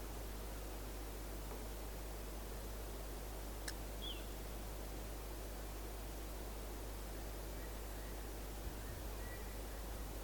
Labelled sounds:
Little Ringed Plover (Charadrius dubius)
- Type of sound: nocturnal flight call
- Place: Sääre, Torgu vald, Saaremaa, Estonia
- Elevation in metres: 10
- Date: 2021-04-13 05:30